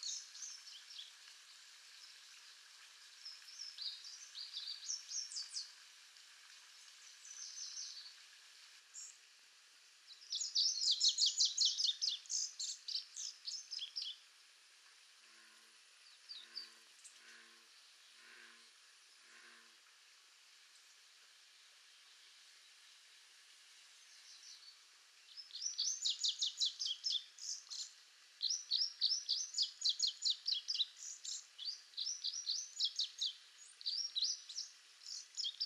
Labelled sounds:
Lazuli Bunting (Passerina amoena)
- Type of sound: song